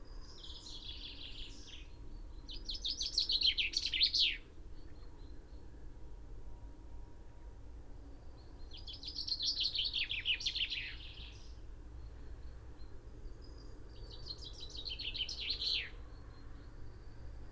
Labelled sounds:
Common Chaffinch (Fringilla coelebs)